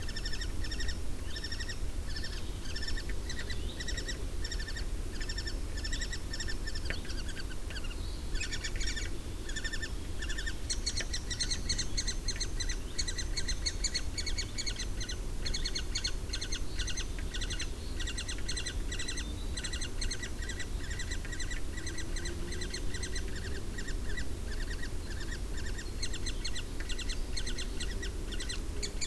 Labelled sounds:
Great Spotted Woodpecker (Dendrocopos major)
- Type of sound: begging call
- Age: juvenile
- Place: Dourdan, Essonne, Île-de-France, France
- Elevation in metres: 160
- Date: 2009-05-24 11:00
- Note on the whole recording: Adults seen